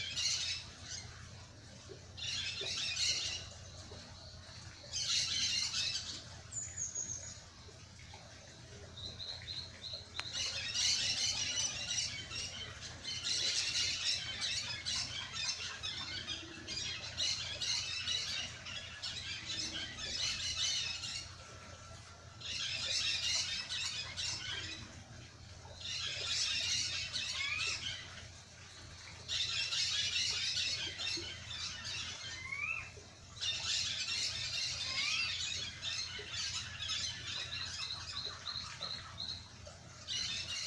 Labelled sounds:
Orange-chinned Parakeet (Brotogeris jugularis)
- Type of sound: song